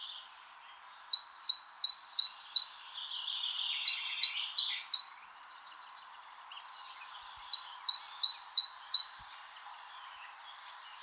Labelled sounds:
Great Tit (Parus major)
- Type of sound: song
- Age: adult
- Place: Brummen, Brummen, Gelderland, Netherlands
- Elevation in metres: 20
- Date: 2019-04-18 10:30